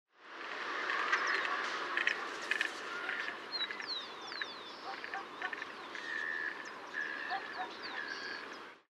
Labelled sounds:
Cinnamon Teal (Spatula cyanoptera)
- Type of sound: call
- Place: Coastal area near Valparaiso, V Región, Chile
- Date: 2018-12-07 11:00
- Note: Call of a pair in flight